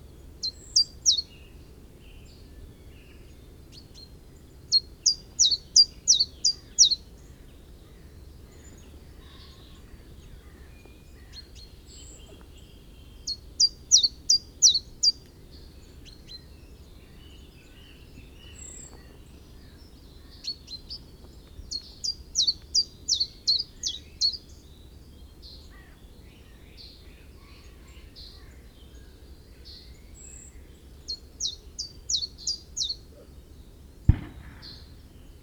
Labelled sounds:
Common Chiffchaff (Phylloscopus collybita)
- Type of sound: song